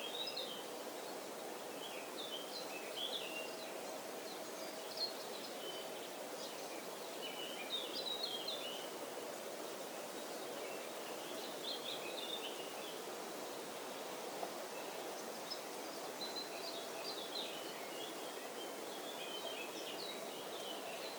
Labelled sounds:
Eurasian Blackcap (Sylvia atricapilla)